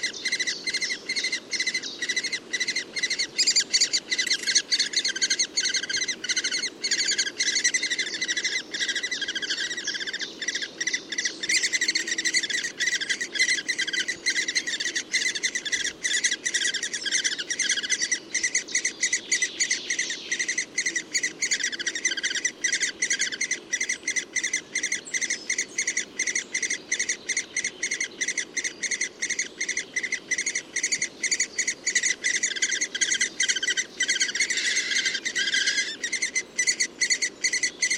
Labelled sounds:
Great Spotted Woodpecker (Dendrocopos major)
- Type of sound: begging call